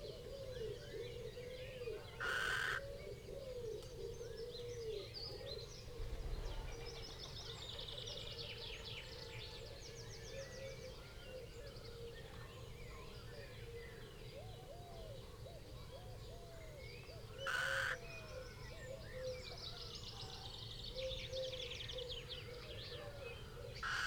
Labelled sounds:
Little Owl (Athene noctua)
- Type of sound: call